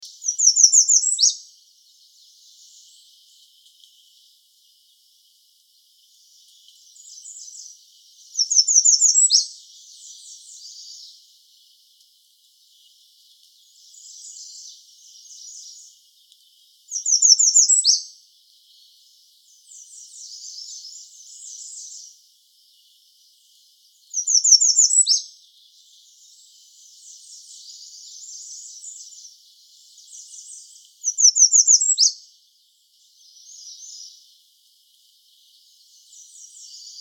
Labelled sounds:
American Redstart (Setophaga ruticilla)
- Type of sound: song
- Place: Tamarac NWR, Becker Co., Minnesota, United States
- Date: 2007-06-14 06:40
- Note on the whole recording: song from an adult male